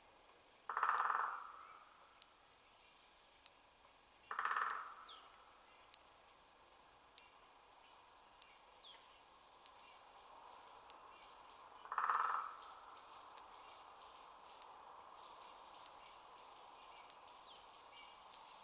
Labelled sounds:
Great Spotted Woodpecker (Dendrocopos major)